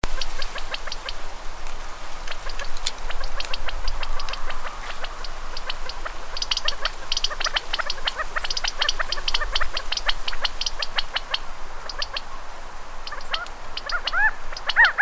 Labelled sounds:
California Quail (Callipepla californica)
- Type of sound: call,song
- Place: Pedder Bay, Metchosin, Vancouver Island, BC, Canada
- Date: 2012-09-22 09:53